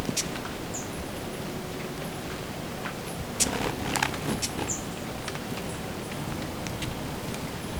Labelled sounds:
Long-tailed Sylph (Aglaiocercus kingii)
- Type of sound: flight call
- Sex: male
- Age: adult
- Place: Trocha Mono, Reserva Abra Patricia-Alto Nieva, Amazonas, Peru
- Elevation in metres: 2300
- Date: 2022-11-14 15:30